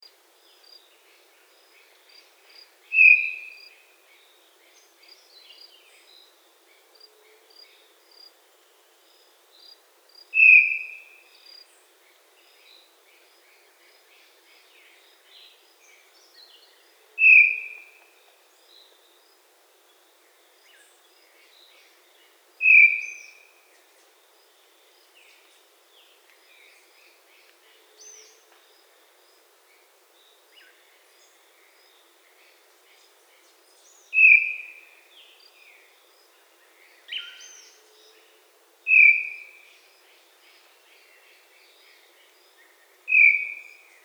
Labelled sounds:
Brown Tinamou (Crypturellus obsoletus)
- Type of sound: song
- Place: Estação Ecológica de Santa Lúcia, Santa Teresa, Espírito Santo, Brazil
- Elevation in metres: 700
- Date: 2016-08-19 09:30
- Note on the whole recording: Other type song. Same individual (XC337076)